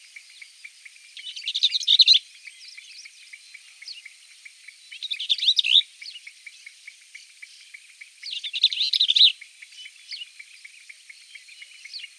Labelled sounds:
Bell's Vireo (Vireo bellii)
- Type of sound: call, song
- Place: Privanzas Los Mochis Ahome, Sinaloa, Mexico
- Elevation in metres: 10
- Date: 2020-06-21 07:00